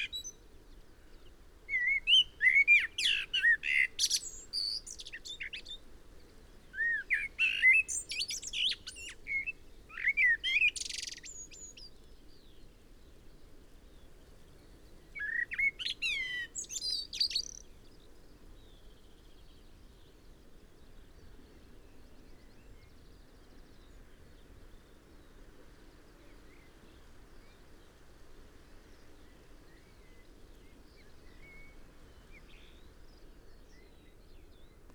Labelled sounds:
Common Blackbird (Turdus merula)
- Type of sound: song